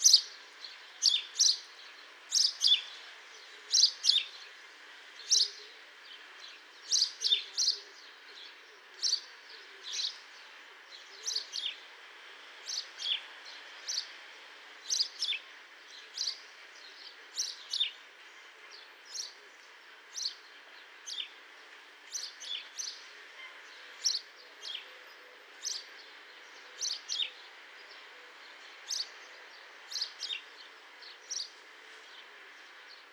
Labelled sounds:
Italian Sparrow (Passer italiae)
- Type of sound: song